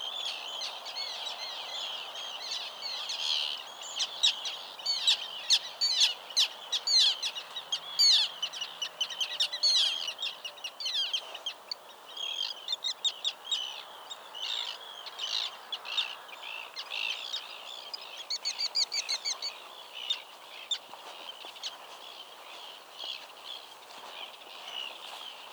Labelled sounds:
Arctic Tern (Sterna paradisaea)
- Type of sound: flight call